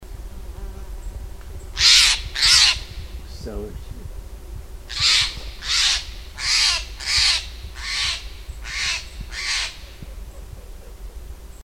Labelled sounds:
Steller's Jay (Cyanocitta stelleri)
- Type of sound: call
- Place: British Columbia: Galley Bay, Desolation Sound, Canada
- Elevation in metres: 30
- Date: 2019-08-20 08:30